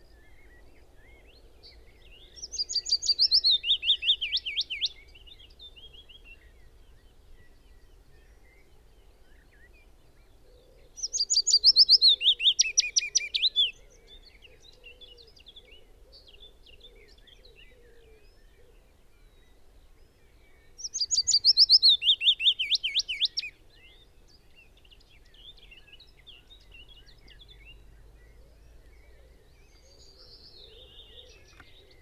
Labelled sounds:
Willow Warbler (Phylloscopus trochilus)
- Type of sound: song